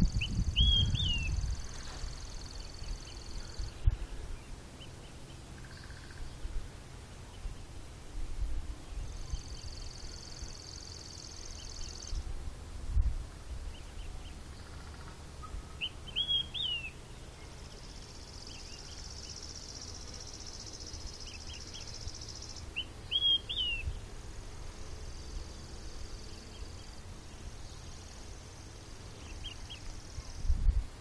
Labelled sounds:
Olive-sided Flycatcher (Contopus cooperi)